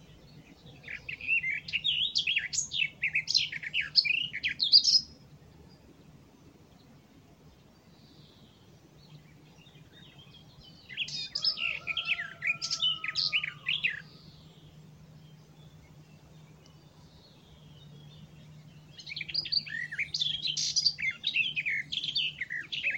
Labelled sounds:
Garden Warbler (Sylvia borin)
- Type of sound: song